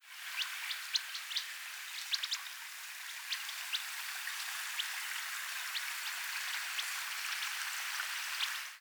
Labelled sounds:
Rufous-banded Miner (Geositta rufipennis)
- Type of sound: call, flight call
- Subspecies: fasciata
- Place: G-21 -- Curva 20, Chile
- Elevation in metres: 1900
- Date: 2019-08-25 11:00